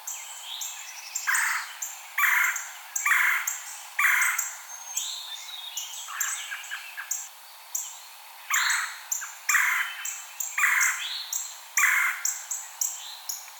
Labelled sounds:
Red-bellied Woodpecker (Melanerpes carolinus)
- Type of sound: song
- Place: Hendrix Habitat - Fairview, Williamson County, Tennessee, United States
- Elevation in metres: 260
- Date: 2020-05-30 06:30